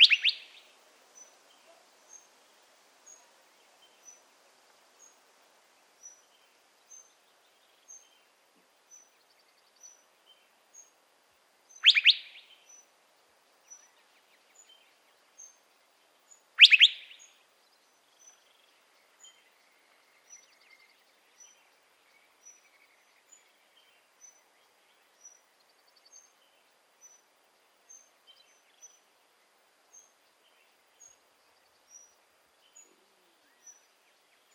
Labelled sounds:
Curve-billed Thrasher (Toxostoma curvirostre)
- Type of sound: call